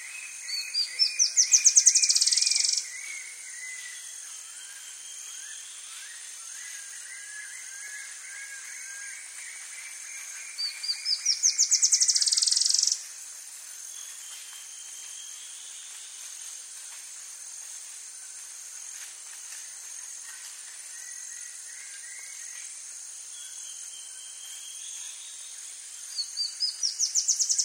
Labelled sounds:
Ash-winged Antwren (Euchrepomis spodioptila)
- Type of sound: song